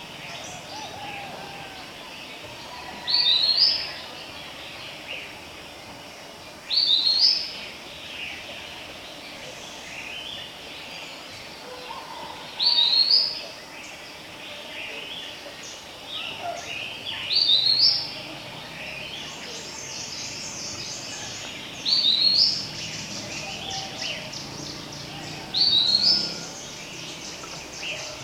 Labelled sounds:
Grey-headed Canary-flycatcher (Culicicapa ceylonensis)
- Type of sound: song